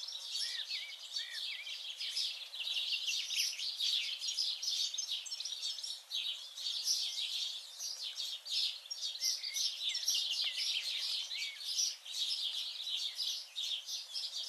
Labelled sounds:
House Sparrow (Passer domesticus)